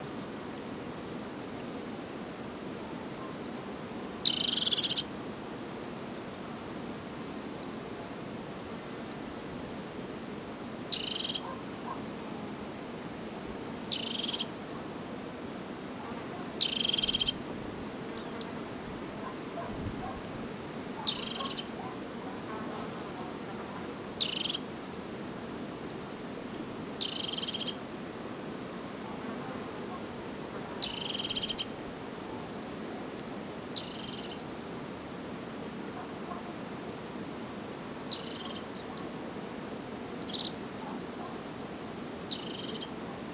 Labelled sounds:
European Crested Tit (Lophophanes cristatus)
- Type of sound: song
- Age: adult
- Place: Morenos, Tavira, Faro, Portugal
- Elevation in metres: 110
- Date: 2021-01-22 10:30